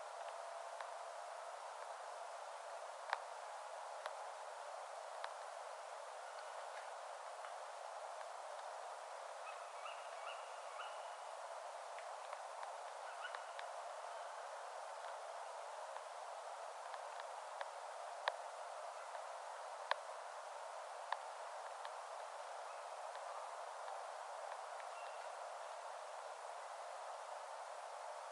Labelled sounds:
Tawny Owl (Strix aluco)
- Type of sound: call